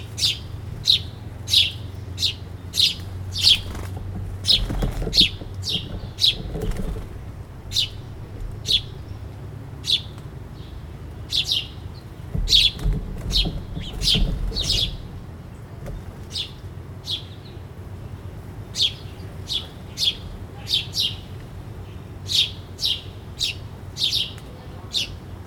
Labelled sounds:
House Sparrow (Passer domesticus)
- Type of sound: call